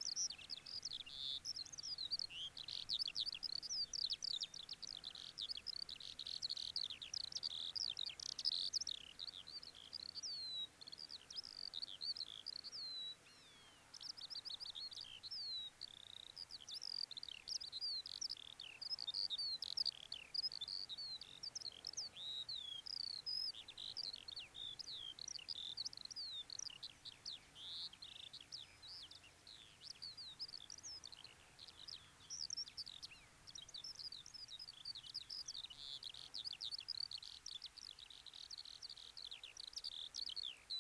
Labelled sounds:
Eurasian Skylark (Alauda arvensis)